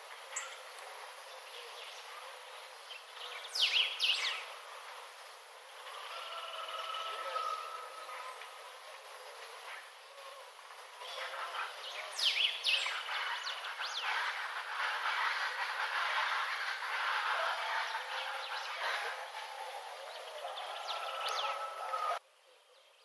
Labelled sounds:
Chaco Chachalaca (Ortalis canicollis)
- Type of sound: call